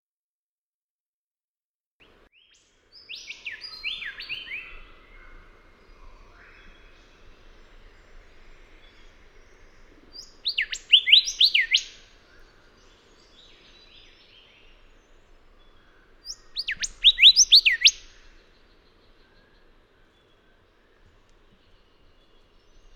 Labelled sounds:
Australian Golden Whistler (Pachycephala pectoralis)
- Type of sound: song
- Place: Whian Whian, Lismore City Council, New South Wales, Australia
- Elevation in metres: 400
- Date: 2016-09-11 07:55
- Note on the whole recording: Unedited. Bird feeding in rainforest understory adjoining eucalypt forest. Several males interacting in area. Weather fine, little wind